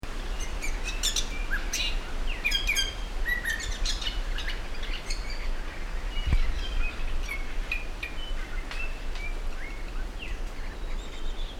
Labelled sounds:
White-streaked Honeyeater (Trichodere cockerelli)
- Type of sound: call
- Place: Iron Range National Park, QLD, Australia
- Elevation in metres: 100